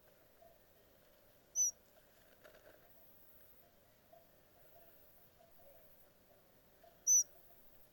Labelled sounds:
Dunnock (Prunella modularis)
- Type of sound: call
- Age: juvenile
- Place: Pallars Jussà (near La Torre de Cabdella), Lleida, Catalunya, Spain
- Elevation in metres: 1500
- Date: 2020-09-13 10:00
- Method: field recording, in the hand